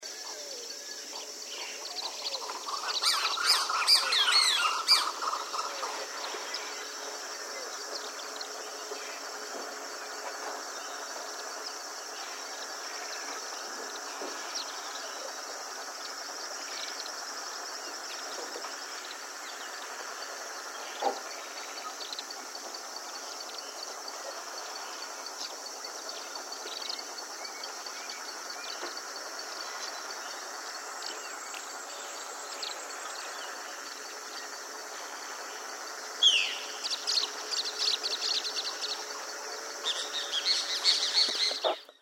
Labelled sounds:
Greater Ani (Crotophaga major)
- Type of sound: call
- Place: Sacha Lodge, Sucumbios, Ecuador
- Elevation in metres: 250
- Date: 2010-01-22 06:30
- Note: Natural vocalizations from a distant group of birds at edge of cocha